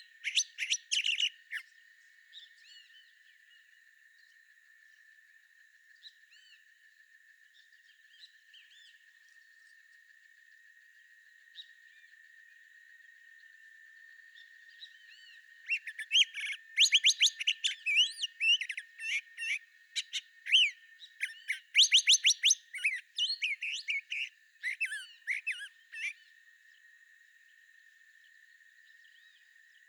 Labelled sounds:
Curve-billed Thrasher (Toxostoma curvirostre)
- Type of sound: song